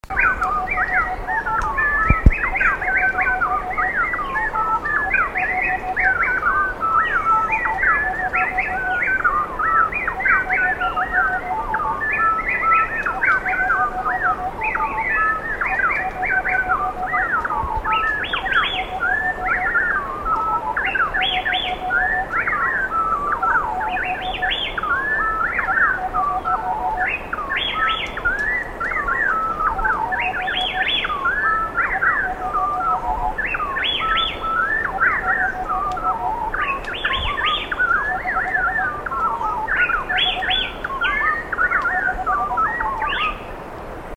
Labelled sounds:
Plain-tailed Wren (Pheugopedius euophrys)
- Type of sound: song
- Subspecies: schulenbergi
- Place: Uililen, Leimebamba, Amazonas, Peru
- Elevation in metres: 2900
- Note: group song